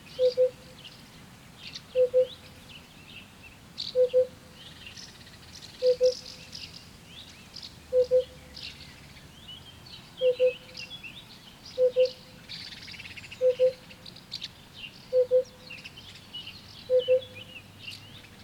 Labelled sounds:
Eurasian Hoopoe (Upupa epops)
- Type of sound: song